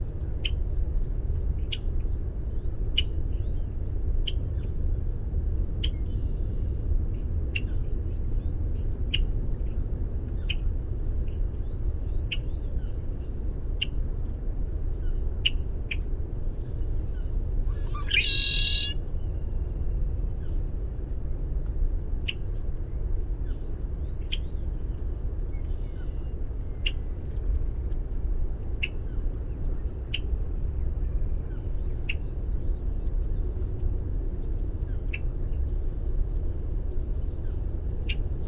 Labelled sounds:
Red-winged Blackbird (Agelaius phoeniceus)
- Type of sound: call, song
- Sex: male
- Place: Minatitlan, refineria de SAnta Alejandrina, Veracruz, Mexico
- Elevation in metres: 40
- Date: 2015-12-07 09:00
- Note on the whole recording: Wildtronics, a male calling and singing at around 10 meters